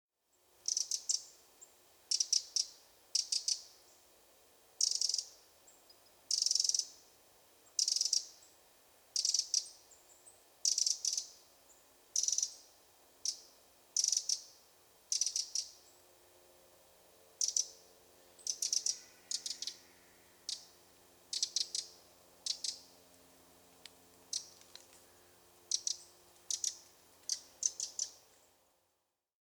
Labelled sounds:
Eurasian Wren (Troglodytes troglodytes)
- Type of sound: call
- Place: Souvigny-de-Touraine, Indre-et-Loire, Centre-Val de Loire, France
- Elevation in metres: 130
- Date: 2022-12-27 12:00